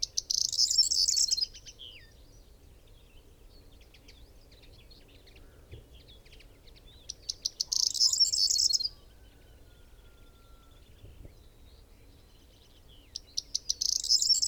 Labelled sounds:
Corn Bunting (Emberiza calandra)
- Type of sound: song